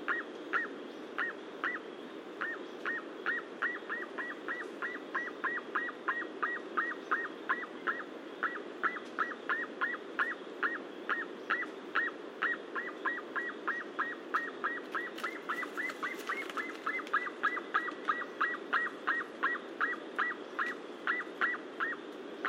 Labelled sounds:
Cauca Guan (Penelope perspicax)
- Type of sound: call